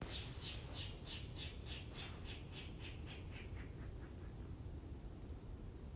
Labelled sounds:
Virginia Rail (Rallus limicola)
- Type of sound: call
- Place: Beaver Creek Natural Area Wetlands, Lincoln County, Oregon, United States
- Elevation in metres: 0
- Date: 2017-01-27 01:30
- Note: Recording not modified. Birds hidden in the marsh. Two calling, only managed a recording of one